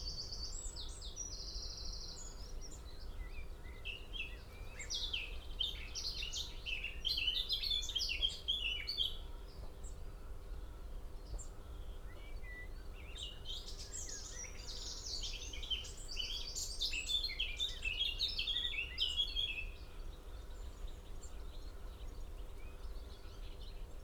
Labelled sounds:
Eurasian Blackcap (Sylvia atricapilla)
- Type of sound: song